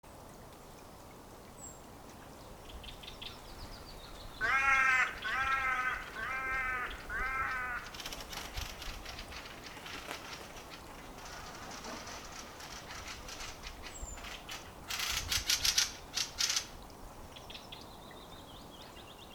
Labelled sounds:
Hooded Crow (Corvus cornix)
- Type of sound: call
- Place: Viktoriya, gorod Cheboksary, Chuvashia, Russian Federation
- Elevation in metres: 120
- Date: 2020-05-02 10:00